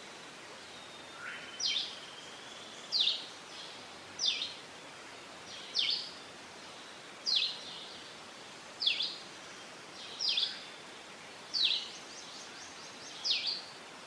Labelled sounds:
Chivi Vireo (Vireo chivi)
- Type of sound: song